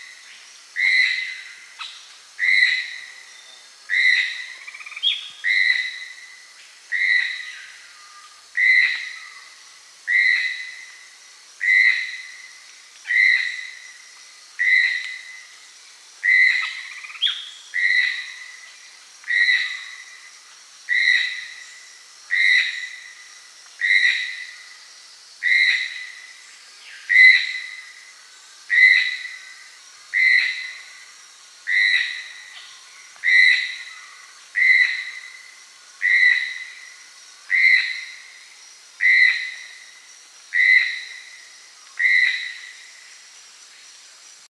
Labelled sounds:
Channel-billed Toucan (Ramphastos vitellinus)
- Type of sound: song